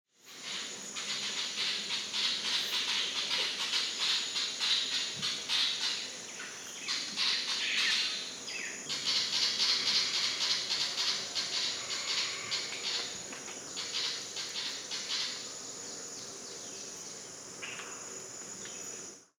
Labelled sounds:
Willie Wagtail (Rhipidura leucophrys)
- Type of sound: call
- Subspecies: melaleuca
- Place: near Marandan Weser, Batanta, Indonesia
- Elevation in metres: 30
- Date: 2019-08-23 16:30